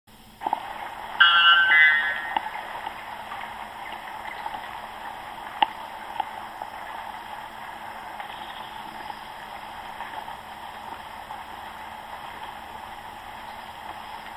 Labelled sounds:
White Bellbird (Procnias albus)
- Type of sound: song
- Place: La Escalera, Sierra de Lema, Bolívar, Venezuela
- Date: 2006-02-07